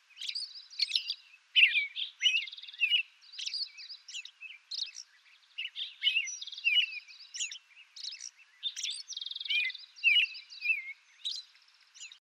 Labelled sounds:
American Robin (Turdus migratorius)
- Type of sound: song